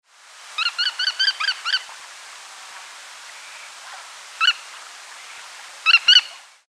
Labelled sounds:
Aplomado Falcon (Falco femoralis)
- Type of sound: call
- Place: Saladillo, Buenos Aires, Argentina
- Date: 1985-01-27